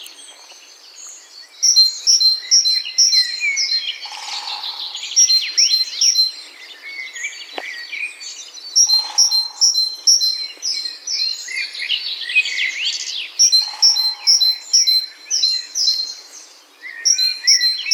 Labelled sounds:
Great Tit (Parus major)